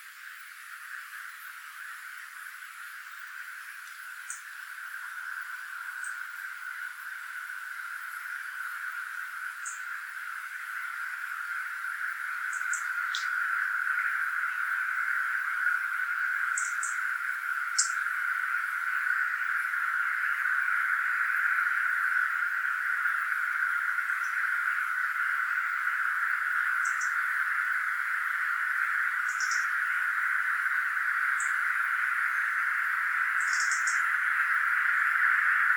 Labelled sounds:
European Robin (Erithacus rubecula)
- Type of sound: call